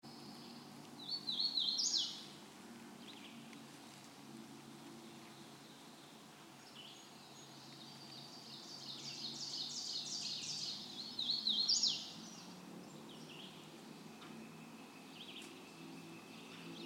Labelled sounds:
Magnolia Warbler (Setophaga magnolia)
- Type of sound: song
- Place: Hector (near Burdett), Schuyler County, New York, United States
- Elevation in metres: 500
- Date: 2020-05-22 11:00